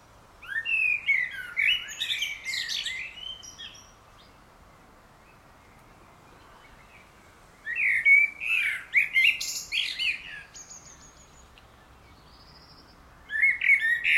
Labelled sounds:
Common Blackbird (Turdus merula)
- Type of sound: song